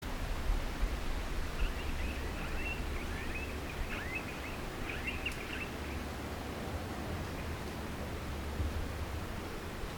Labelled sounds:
Smooth-billed Ani (Crotophaga ani)
- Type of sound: call
- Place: Puerto Plata, Dominican Republic
- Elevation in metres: 60
- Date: 2015-01-24 16:00